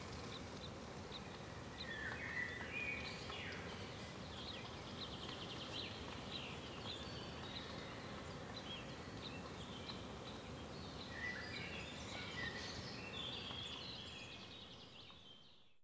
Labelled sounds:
Red Crossbill (Loxia curvirostra)
- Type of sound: flight call
- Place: Naturpark Stromberg-Heuchelberg, Baden-Württemberg, Germany
- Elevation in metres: 320
- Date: 2017-06-10
- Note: Type N8. Low flight over mixed forest